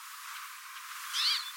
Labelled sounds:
Brambling (Fringilla montifringilla)
- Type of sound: flight call
- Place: Westbroek, De Bilt, Utrecht, Netherlands
- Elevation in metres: 0
- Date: 2018-10-17 14:06